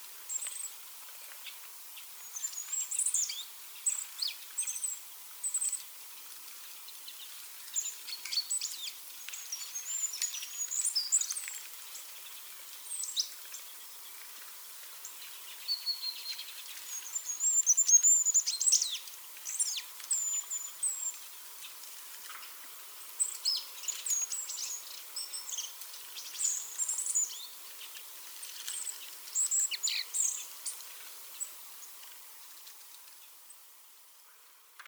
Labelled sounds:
Goldcrest (Regulus regulus)